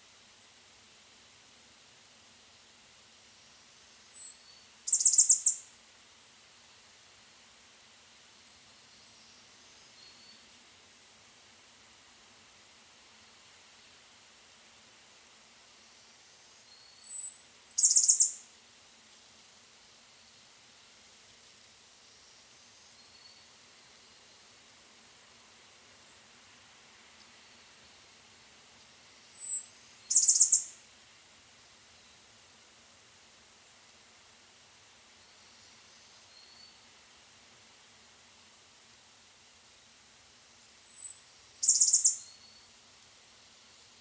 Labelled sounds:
Blackburnian Warbler (Setophaga fusca)
- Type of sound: song